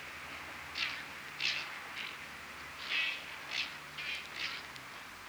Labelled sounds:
Western Cattle Egret (Bubulcus ibis)
- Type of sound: nocturnal flight call
- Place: Arrondissement de Quimper (near Pont-Croix), Finistère, Bretagne, France
- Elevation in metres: 0
- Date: 2023-12-17 05:30